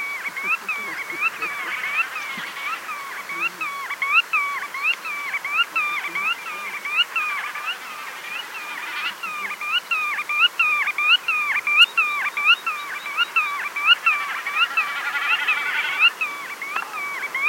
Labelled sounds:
Black-tailed Godwit (Limosa limosa)